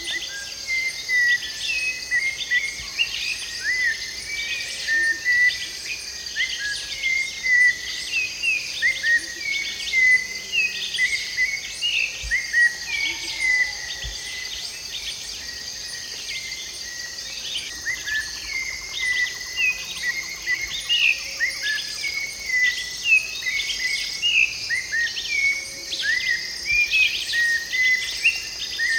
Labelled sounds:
Cocoa Thrush (Turdus fumigatus)
- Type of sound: song
- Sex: male
- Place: Saül, Arrondissement de St.-Laurent-du-Maroni, French Guiana
- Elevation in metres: 220
- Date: 2022-11-19 07:00